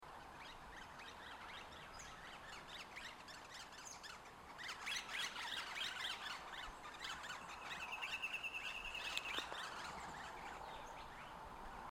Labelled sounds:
Eastern Rosella (Platycercus eximius)
- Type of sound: flight call
- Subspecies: eximius
- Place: Little River, Victoria, Australia
- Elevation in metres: 190
- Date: 2013-11-16 10:00
- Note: A flock of birds in flight